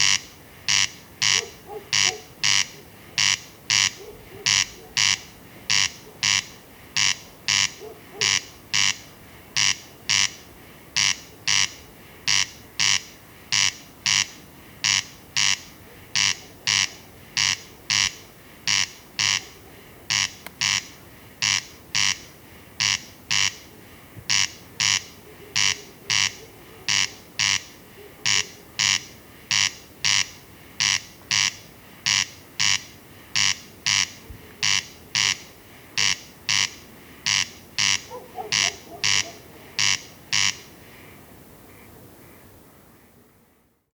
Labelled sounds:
Corn Crake (Crex crex)
- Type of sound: song